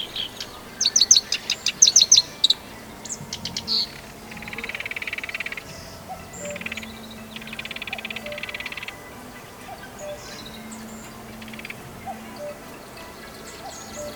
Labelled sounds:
Black-browed Reed Warbler (Acrocephalus bistrigiceps)
- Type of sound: song